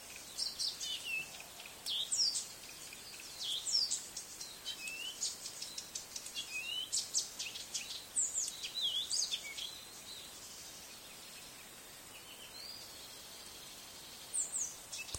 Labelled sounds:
Blyth's Reed Warbler (Acrocephalus dumetorum)
- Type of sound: song